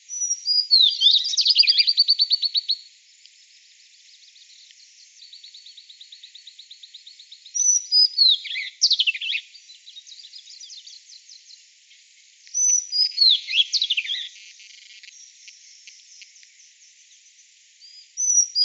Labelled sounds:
Madagascar Magpie-Robin (Copsychus albospecularis)
- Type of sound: song
- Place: Morondava, Toliara, Madagascar
- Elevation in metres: 0
- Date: 2015-11-21 07:30